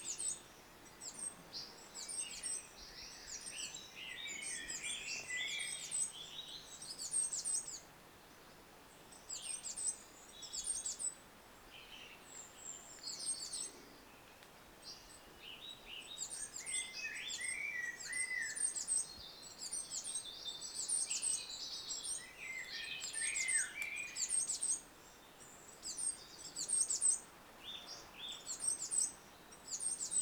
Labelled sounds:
Coal Tit (Periparus ater)